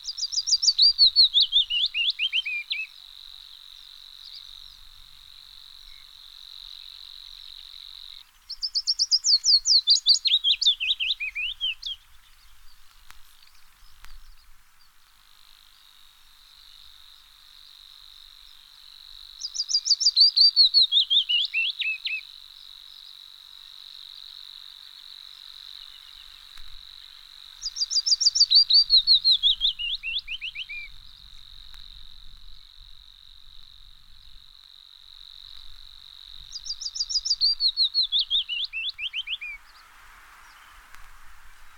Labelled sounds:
Willow Warbler (Phylloscopus trochilus)
- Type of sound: song